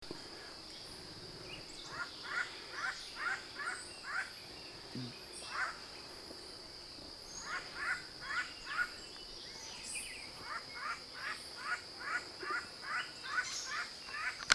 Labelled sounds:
Yellow-billed Cacique (Amblycercus holosericeus)
- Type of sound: call
- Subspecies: holosericeus
- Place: Reserva de Vida Silvestre El Armado, Olancho, Honduras
- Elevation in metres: 1800
- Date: 2017-08-17 08:00